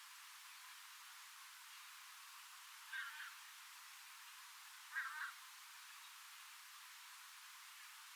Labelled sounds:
Greater White-fronted Goose (Anser albifrons)
- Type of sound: flight call, nocturnal flight call
- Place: Tombeek Kerkstraat (near Overijse), Vlaams-Brabant, Vlaanderen, Belgium
- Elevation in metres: 50
- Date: 2020-10-15 23:30